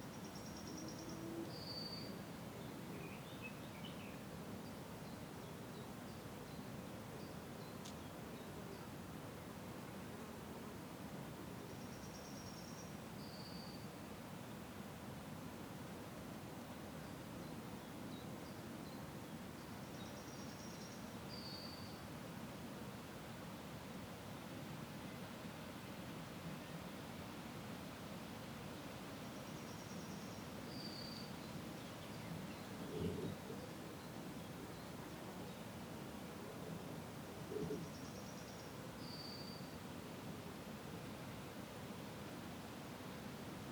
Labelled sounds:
Yellowhammer (Emberiza citrinella)